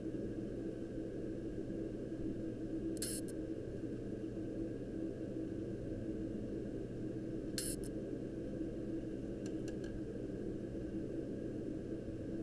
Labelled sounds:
More-modest Plump Bush-cricket (Isophya modestior)
- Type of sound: calling song
- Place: Novi Sad - Frushka Gora hills, Serbia
- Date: 2007-06-18 00:00